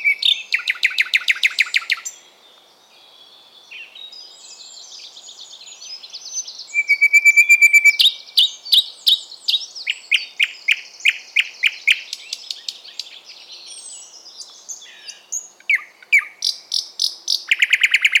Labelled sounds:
Thrush Nightingale (Luscinia luscinia)
- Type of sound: song